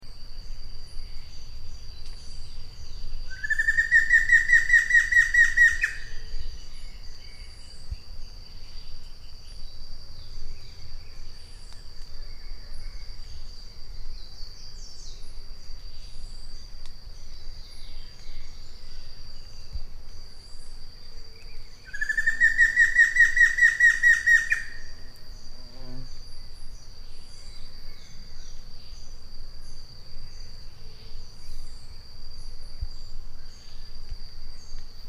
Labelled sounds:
Giant Antshrike (Batara cinerea)
- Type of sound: song
- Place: Braço do Trombudo, Santa Catarina, Brazil
- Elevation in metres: 460
- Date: 2014-01-16 10:30